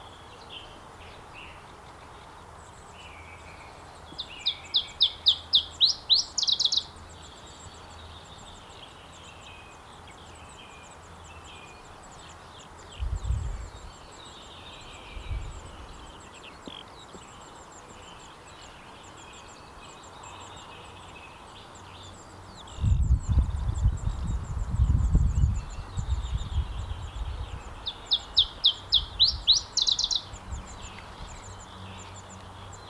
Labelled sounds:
Iberian Chiffchaff (Phylloscopus ibericus)
- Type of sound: song